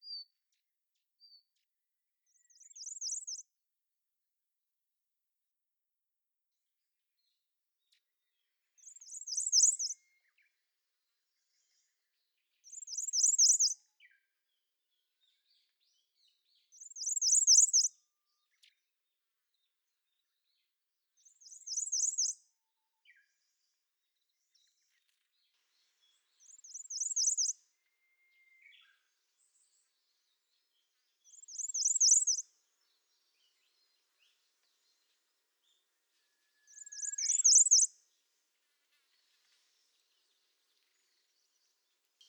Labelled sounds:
Ijima's Leaf Warbler (Phylloscopus ijimae)